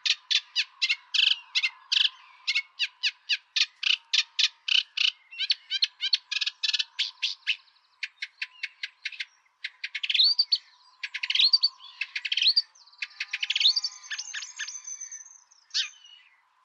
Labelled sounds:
Eurasian Reed Warbler (Acrocephalus scirpaceus)
- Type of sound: song